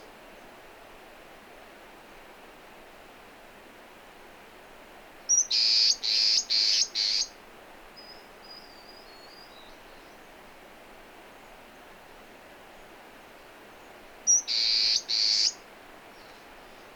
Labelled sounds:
Rufous-tailed Antbird (Drymophila genei)
- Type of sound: song